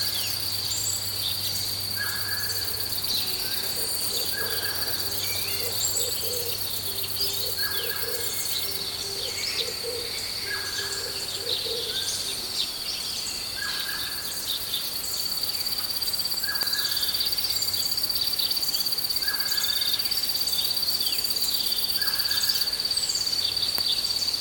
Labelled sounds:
Black-necklaced Scimitar Babbler (Erythrogenys erythrocnemis)